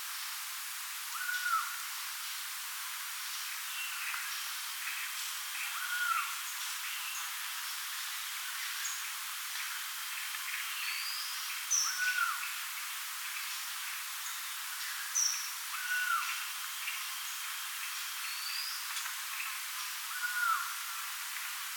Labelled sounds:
Bar-tailed Trogon (Apaloderma vittatum)
- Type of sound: call